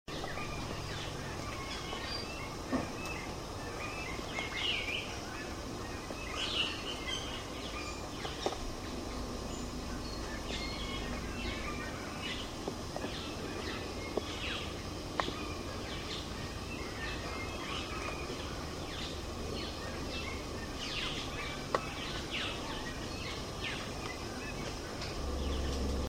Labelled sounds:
Barred Cuckooshrike (Coracina lineata)
- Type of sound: call
- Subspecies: lineata
- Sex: male
- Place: Cassowary House, Kuranda, Queensland, Australia
- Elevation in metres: 360
- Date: 2015-07-21 16:30
- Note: Calling from fruiting tree near house, with noisy Aus Figbirds, this nominate race sounds very different to the New Guinea ones. The more nasal calls here are the Coracina